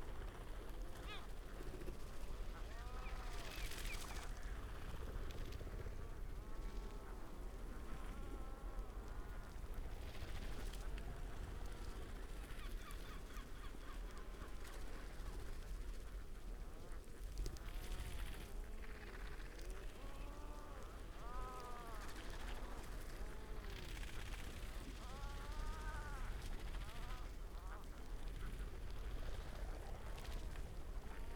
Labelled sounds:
Atlantic Puffin (Fratercula arctica)
- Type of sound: call